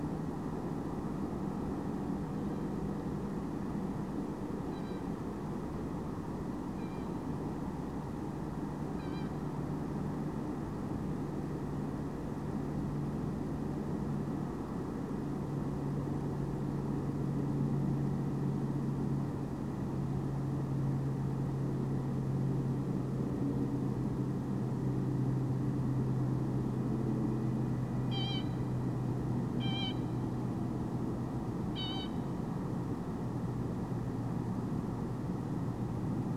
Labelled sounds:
Eurasian Coot (Fulica atra)
- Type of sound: flight call, nocturnal flight call
- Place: Cimetière du Père Lachaise, France
- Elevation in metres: 90
- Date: 2024-03-20 00:31